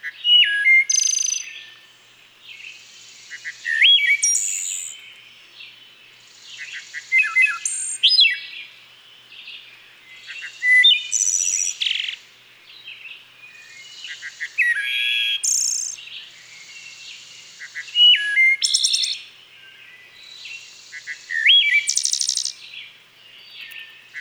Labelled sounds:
Wood Thrush (Hylocichla mustelina)
- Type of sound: dawn song